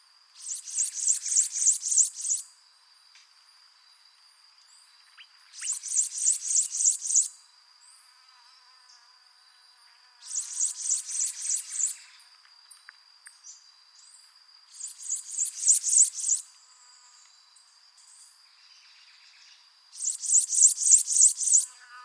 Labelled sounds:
Bananaquit (Coereba flaveola)
- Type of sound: song
- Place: Quebrada Mishquiyacu, Moyobamba, San Martin, Peru
- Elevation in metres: 1100
- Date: 2015-06-25 08:00